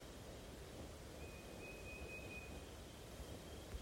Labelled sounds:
Rufous-capped Babbler (Cyanoderma ruficeps)
- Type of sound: song
- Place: Shangrao Shi, Jiangxi Sheng, China
- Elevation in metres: 70
- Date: 2021-01-25 12:00